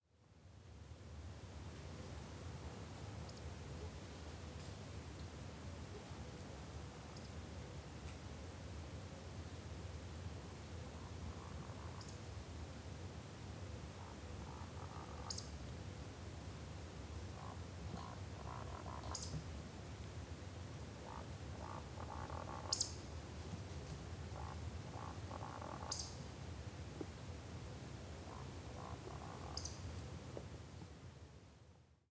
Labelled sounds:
Eurasian Woodcock (Scolopax rusticola)
- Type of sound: song
- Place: Naturpark Stromberg-Heuchelberg, Baden-Württemberg, Germany
- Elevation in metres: 300
- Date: 2019-06-13 22:31